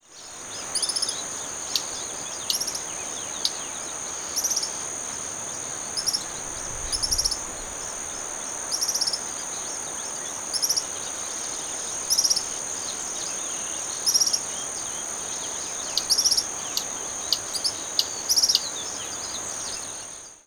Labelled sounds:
Common Tody-Flycatcher (Todirostrum cinereum)
- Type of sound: call
- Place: Antioquia, Municipio de Yarumal, Vereda Corcovado, carretera entre el Alto de Ventanas y el Cedro, Finca Villa Nueva., Colombia
- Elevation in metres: 2100
- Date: 2013-05-24 06:58